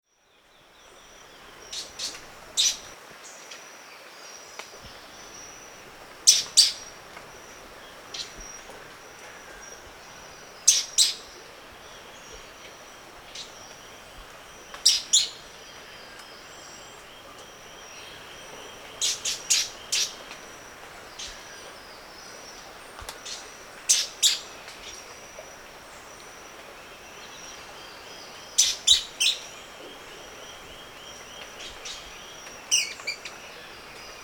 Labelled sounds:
Wedge-billed Woodcreeper (Glyphorynchus spirurus)
- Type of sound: call
- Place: Bolivar, El Pauji road, cinco rancho, Venezuela
- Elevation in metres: 800
- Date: 2010-12-05
- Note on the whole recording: 2 birds perched